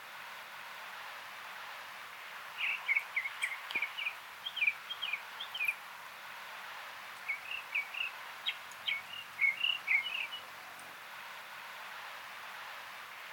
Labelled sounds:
Northern Mockingbird (Mimus polyglottos)
- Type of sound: song
- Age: adult
- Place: Las Lomas (D. M.). (near Azua), Azua, Azua Province, Dominican Republic
- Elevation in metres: 130
- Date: 2023-02-28 13:00
- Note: Single individual calling from top of nearby tree